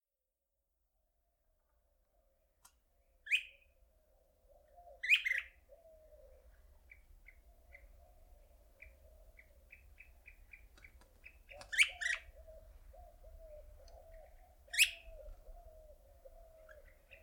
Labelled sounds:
Brown-crested Flycatcher (Myiarchus tyrannulus)
- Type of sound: call
- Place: Cave Creek Ranch, Portal, Arizona, United States
- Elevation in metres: 1500
- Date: 2018-05-05 05:30